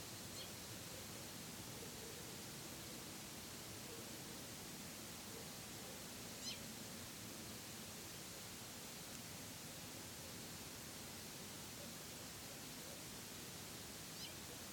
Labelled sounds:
Trumpeter Finch (Bucanetes githagineus)
- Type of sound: flight call, nocturnal flight call
- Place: Province de Boulemane, Fès-Meknès, Morocco
- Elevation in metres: 950
- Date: 2020-05-25 23:35